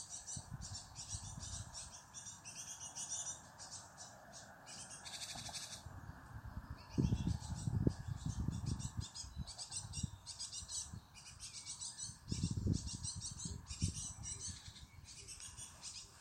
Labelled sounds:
Great Tit (Parus major)
- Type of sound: begging call